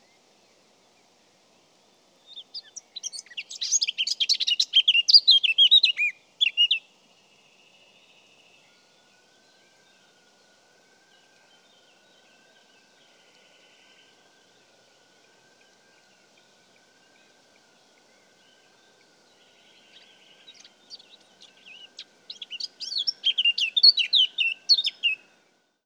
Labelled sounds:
Eurasian Blackcap (Sylvia atricapilla)
- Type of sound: song